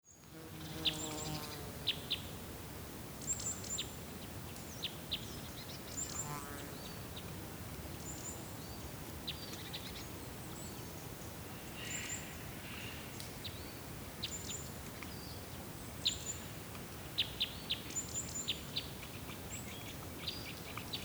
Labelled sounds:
Red Crossbill (Loxia curvirostra)
- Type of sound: call, flight call
- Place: Naturpark Stromberg-Heuchelberg, Baden-Württemberg, Germany
- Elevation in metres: 400
- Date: 2015-09-02
- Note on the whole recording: (Foraging?) on Larch tree. At least 5 Crossbills. Evening in mixed forest